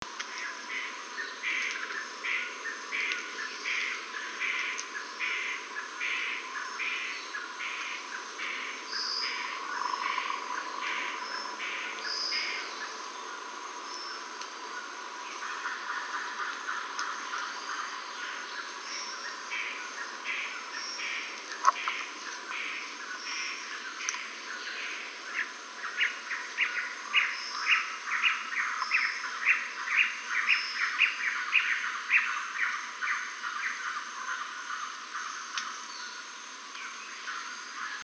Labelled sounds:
Grey Antbird (Cercomacra cinerascens)
- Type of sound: call, song
- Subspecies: iterata
- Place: Portel, state of Pará., Brazil
- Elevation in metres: 70
- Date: 2021-09-15 06:00